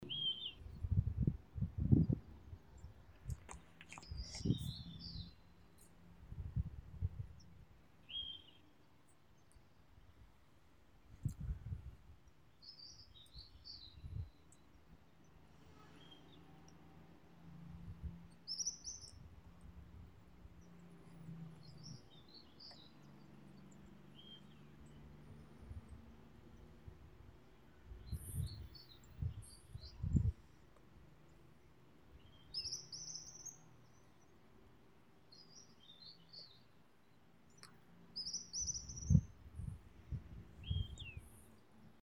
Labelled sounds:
Black-billed Shrike-Tyrant (Agriornis montanus)
- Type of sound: song
- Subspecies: solitarius
- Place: Pasto, Pasto, Nariño, Colombia
- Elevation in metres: 2500
- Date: 2020-06-03 06:00
- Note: Barrio Briceño con Angela Lorena Patiño del Liceo La Merced Marídiaz